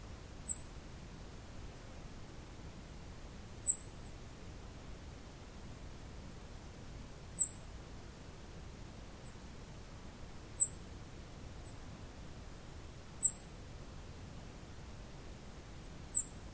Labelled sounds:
Rock Bunting (Emberiza cia)
- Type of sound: call
- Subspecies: cia
- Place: Zafferana etnea, Provincia di Catania, Sicilia, Italy
- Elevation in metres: 1600
- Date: 2018-07-26 17:30